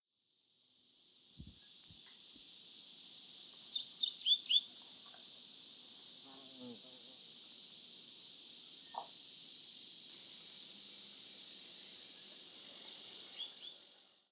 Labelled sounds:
Indigo Bunting (Passerina cyanea)
- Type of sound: song
- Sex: male
- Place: Savannah NWR, Jasper County, South Carolina, United States
- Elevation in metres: 0
- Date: 2019-07-05 10:00
- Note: Top of a tree from which the bird sang incessantly. Part of national wildlife refuge system, bordering freshwater marsh. Will call at all times of the day